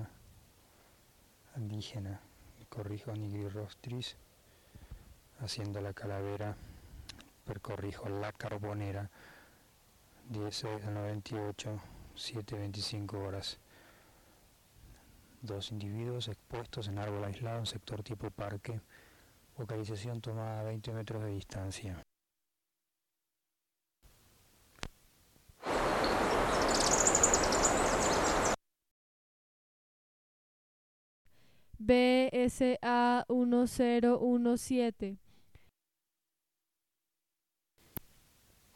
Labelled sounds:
Black-billed Mountain Toucan (Andigena nigrirostris)
- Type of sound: call
- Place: Área La Ceja/Toche, Colombia
- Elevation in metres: 2800
- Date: 1998-06-10